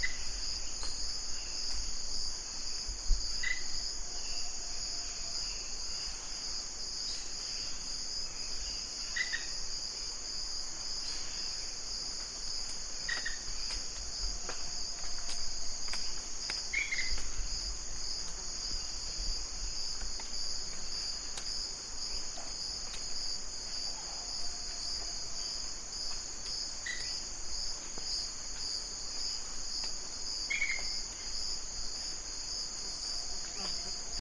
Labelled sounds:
Flammulated Bamboo Tyrant (Hemitriccus flammulatus)
- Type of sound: song